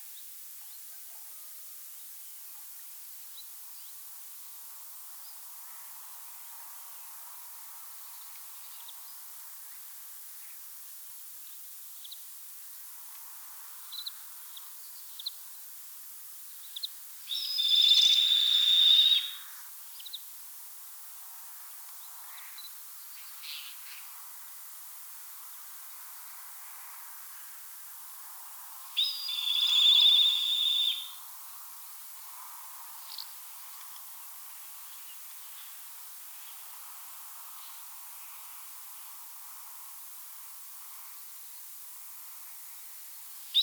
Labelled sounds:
Black Kite (Milvus migrans)